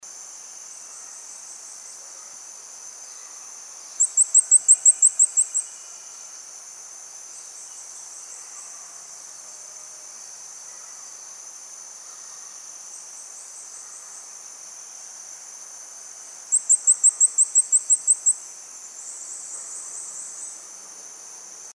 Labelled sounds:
Orange-bellied Flowerpecker (Dicaeum trigonostigma)
- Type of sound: song
- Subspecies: cinereigulare
- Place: Maragusan (San Mariano) (near Maragusan), Compostela Valley, Davao Region, Philippines
- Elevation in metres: 750
- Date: 2020-02-13 17:20